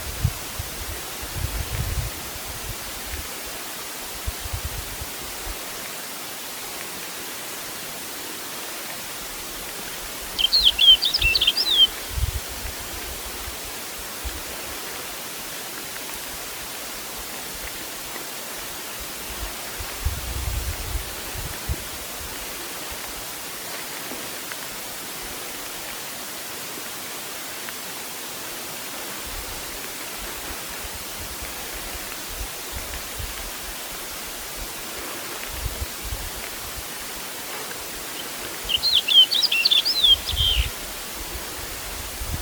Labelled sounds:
Snow Bunting (Plectrophenax nivalis)
- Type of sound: song